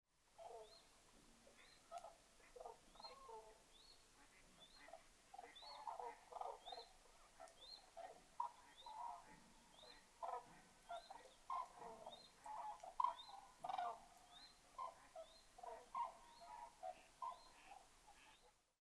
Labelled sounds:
Common Crane (Grus grus)
- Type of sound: call
- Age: juvenile
- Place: Akcja Siemianowka Bird Ringing Station (near Siemianowka), Podlaskie Voivodeship, Poland
- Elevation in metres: 150
- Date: 2020-10-04 23:30
- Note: Recorded with Wildlife Acoustics SM4. Recorded in willow shrubs between a forest and a wetland